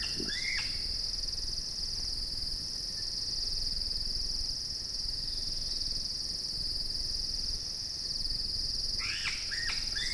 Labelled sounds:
Banggai Crow (Corvus unicolor)
- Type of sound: call